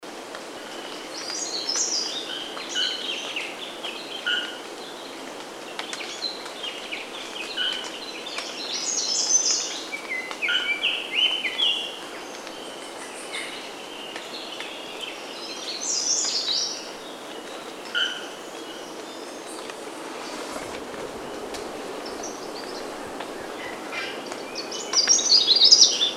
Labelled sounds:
Island Leaf Warbler (Phylloscopus poliocephalus)
- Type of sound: song
- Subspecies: becki
- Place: Chupukama Ridge Guadalcanal 1470m, Solomon Islands
- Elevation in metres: 1450
- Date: 2015-09-13 19:44